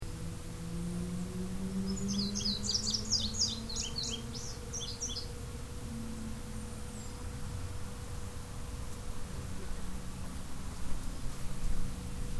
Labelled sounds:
Indigo Bunting (Passerina cyanea)
- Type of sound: song
- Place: Pittsford, Rutland County, Vermont, United States
- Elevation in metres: 140
- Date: 2017-07-15 00:00